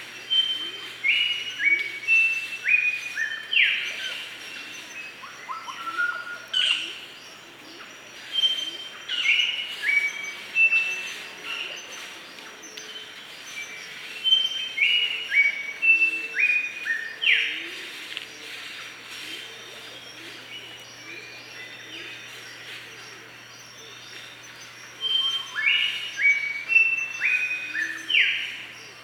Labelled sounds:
Grey Whistler (Pachycephala simplex)
- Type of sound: song